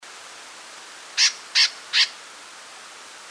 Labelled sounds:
Grey-hooded Flycatcher (Mionectes rufiventris)
- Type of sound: call
- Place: Rio Piavú, Camburi, São Sebastião, São Paulo, Brazil
- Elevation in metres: 25
- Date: 1999-11-01 9:55